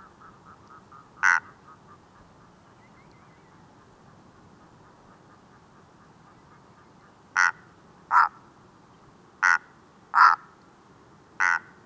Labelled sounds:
Red-throated Loon (Gavia stellata)